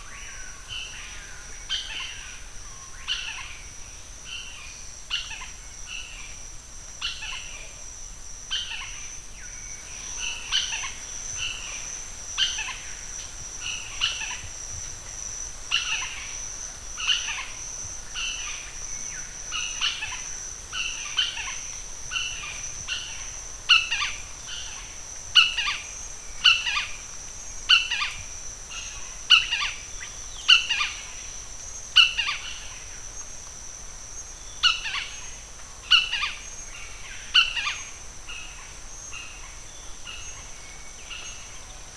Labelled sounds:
Ruddy Spinetail (Synallaxis rutilans)
- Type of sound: song